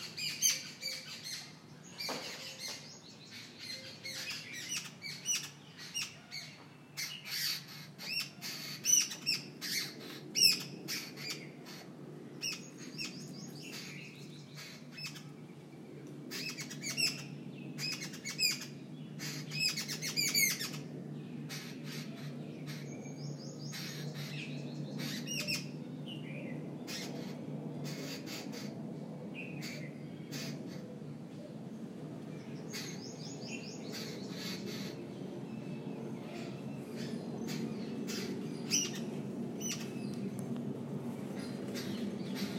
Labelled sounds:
Jungle Babbler (Argya striata)
- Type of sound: song